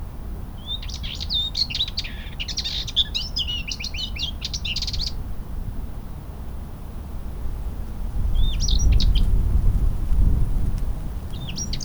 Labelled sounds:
Eastern Subalpine Warbler (Curruca cantillans)
- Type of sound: song